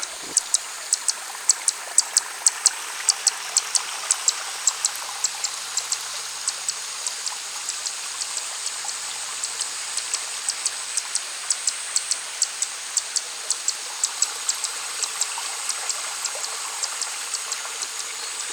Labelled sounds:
Zitting Cisticola (Cisticola juncidis)
- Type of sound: flight call
- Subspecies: fuscicapilla
- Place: Kecamatan Pakem, Kabupaten Sleman, Daerah Istimewa Yogyakarta, Indonesia
- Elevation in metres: 440
- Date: 2023-03-23 07:30